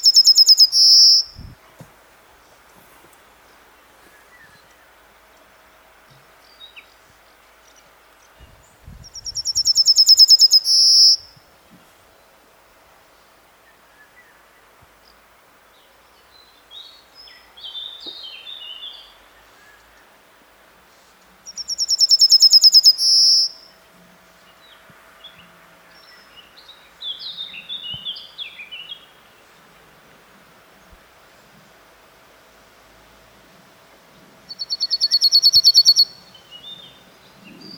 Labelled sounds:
Yellowhammer (Emberiza citrinella)
- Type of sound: song